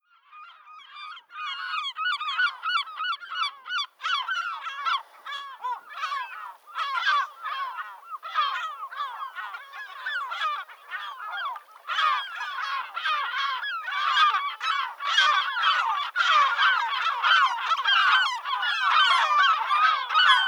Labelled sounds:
European Herring Gull (Larus argentatus)
- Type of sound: alarm call, call
- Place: Oosterend Terschelling, Terschelling, Friesland, Netherlands
- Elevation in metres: 0
- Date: 2018-05-19 14:19